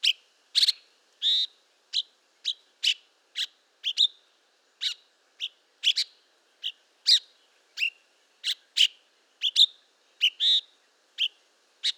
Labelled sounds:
Chestnut Bulbul (Hemixos castanonotus)
- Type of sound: song